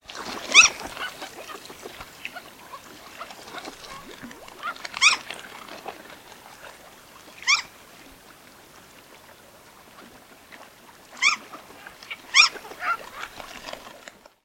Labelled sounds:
Red-legged Kittiwake (Rissa brevirostris)
- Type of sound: Call
- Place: St. Paul Island, Alaska, United States
- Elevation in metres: 120
- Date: 2012-07-17 21:01
- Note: Black-legged Kittiwake might be barely audible in the background, but all foreground calls are Red-legged Kittiwake